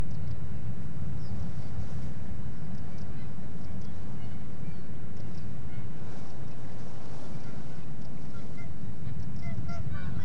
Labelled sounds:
Whooper Swan (Cygnus cygnus)
- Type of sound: flight call
- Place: Carne, Wexford, County Wexford, Ireland
- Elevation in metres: 0
- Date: 2022-11-25 07:30